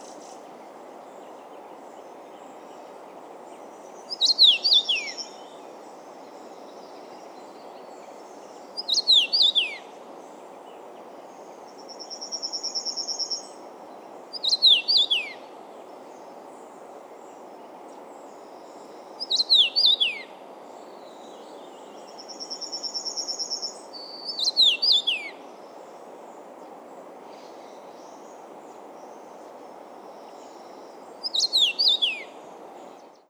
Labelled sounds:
Common Rosefinch (Carpodacus erythrinus)
- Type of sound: song